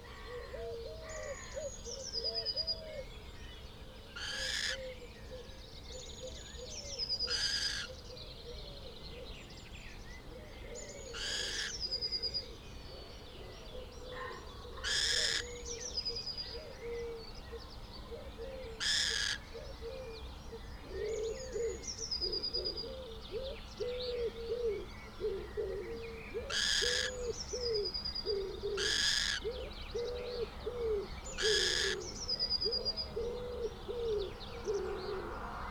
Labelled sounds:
Little Owl (Athene noctua)
- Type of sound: call